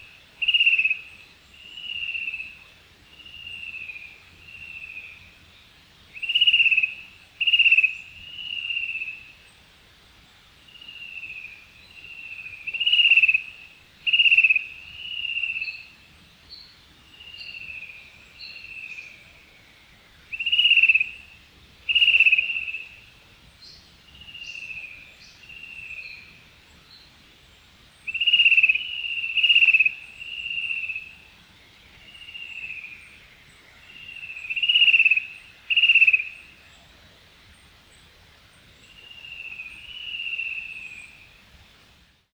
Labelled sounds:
Fan-tailed Cuckoo (Cacomantis flabelliformis)
- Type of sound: call